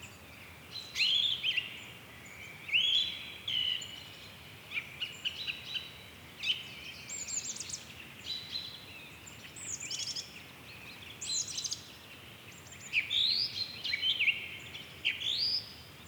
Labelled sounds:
Song Thrush (Turdus philomelos)
- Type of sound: song